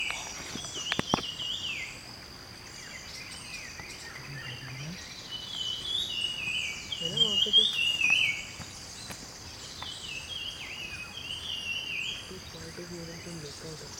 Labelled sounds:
Brown-cheeked Fulvetta (Alcippe poioicephala)
- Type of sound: song
- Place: Bicholim (near Usgao-Ganjem VP), North Goa, Goa, India
- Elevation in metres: 220
- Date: 2017-12-10 06:30